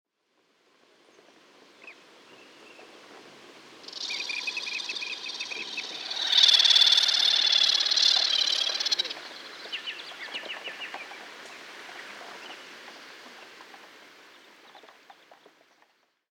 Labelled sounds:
Madagascar Grebe (Tachybaptus pelzelnii)
- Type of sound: song
- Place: Toamasina Province; Andasibe-Mantadia National Park, Mantadia, Madagascar
- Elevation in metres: 950
- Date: 2015-10-26 13:42